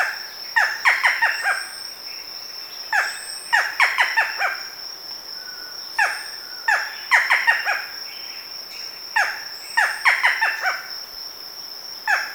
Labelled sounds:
Barred Forest Falcon (Micrastur ruficollis)
- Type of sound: song